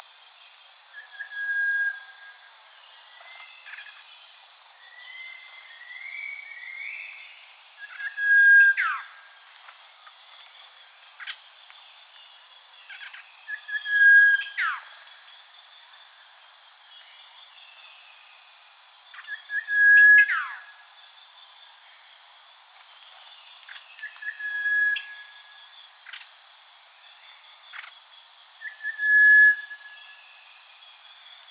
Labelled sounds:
Brown Illadopsis (Illadopsis fulvescens)
- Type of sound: song
- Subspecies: ugandae
- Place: Ngogo Research Camp, Kibale National Park, Kabarole, Western Region, Uganda
- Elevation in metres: 1400
- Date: 2013-03-05 08:00
- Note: Same individual as in the background of XC137081